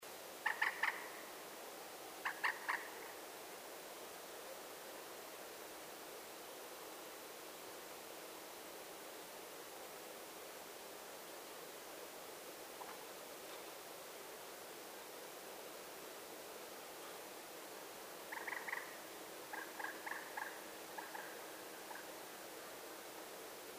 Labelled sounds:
Common Moorhen (Gallinula chloropus)
- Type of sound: nocturnal flight call
- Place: Esparreguera, Baix Llobregat, Catalunya, Spain
- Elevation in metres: 240
- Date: 2020-04-12 03:30